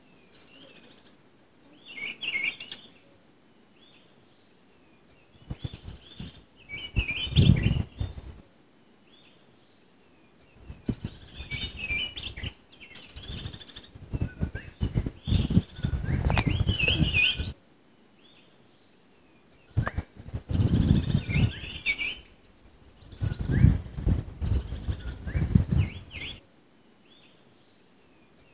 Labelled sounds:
Olive Thrush (Turdus olivaceus)
- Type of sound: song
- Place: Addo Elephant National Park, Western District, Eastern Cape, South Africa
- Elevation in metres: 220
- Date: 2014-07-26 07:00
- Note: Unknown bird in Alex Forest among Coral Trees